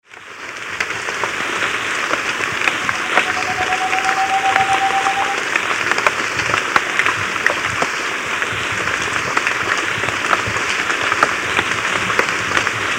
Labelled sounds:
Moustached Antpitta (Grallaria alleni)
- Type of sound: song
- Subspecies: andaquiensis
- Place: Pichincha: Nono-Tandayapa road at 1900 m, Ecuador
- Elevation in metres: 1900
- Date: 1997-12-21 16:00